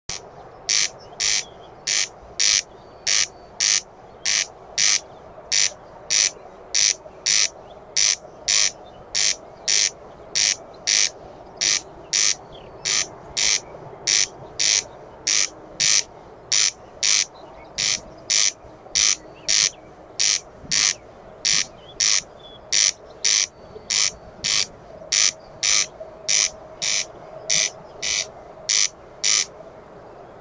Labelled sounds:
Corn Crake (Crex crex)
- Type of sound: song
- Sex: male
- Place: Dahme-Spreewald (near Heidesee), Brandenburg, Germany
- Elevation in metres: 40
- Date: 2015-07-02 03:49